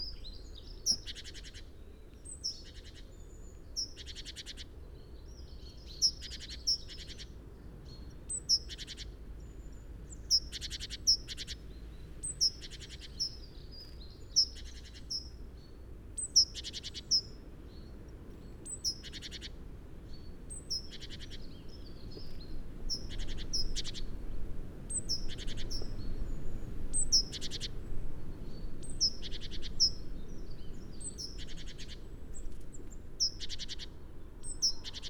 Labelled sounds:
Great Tit (Parus major)
- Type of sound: call
- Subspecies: newtoni
- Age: adult
- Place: Ryedale District (near West Lutton), North Yorkshire, England, United Kingdom
- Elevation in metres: 100
- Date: 2021-03-14 07:48